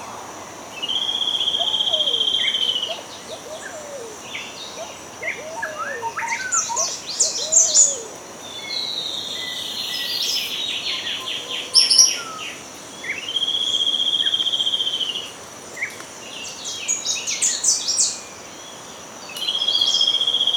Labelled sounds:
Trilling Gnatwren (Ramphocaenus melanurus)
- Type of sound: song